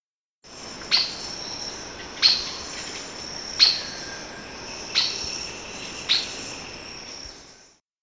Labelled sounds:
Black-tailed Leaftosser (Sclerurus caudacutus)
- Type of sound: call
- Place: BDFFP, Amazonas state, Brazil
- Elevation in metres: 110